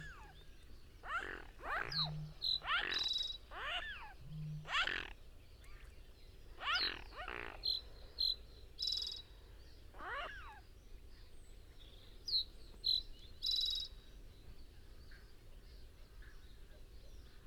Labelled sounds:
Mute Swan (Cygnus olor)
- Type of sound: call, wing beats
- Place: Mendip District, (near Westhay), Somerset, England, United Kingdom
- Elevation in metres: 0
- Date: 2010-04-29 05:00